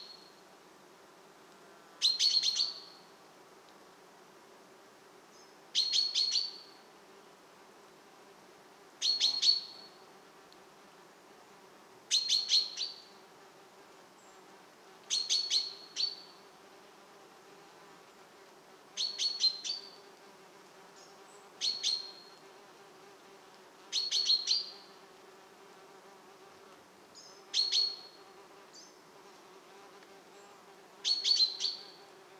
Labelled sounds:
Common Chaffinch (Fringilla coelebs)
- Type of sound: call